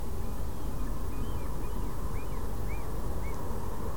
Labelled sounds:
Common Gull (Larus canus)
- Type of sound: flight call, nocturnal flight call
- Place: Great Britain (near Hunmanby), North Yorkshire, England, United Kingdom
- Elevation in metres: 60
- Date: 2021-03-26 21:21